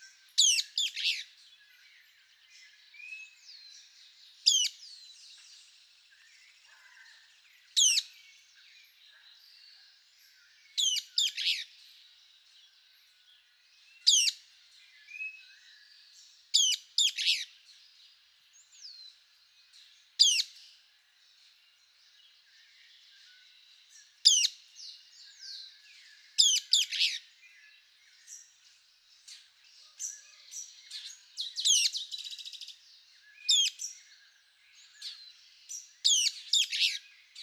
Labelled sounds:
Social Flycatcher (Myiozetetes similis)
- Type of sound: dawn song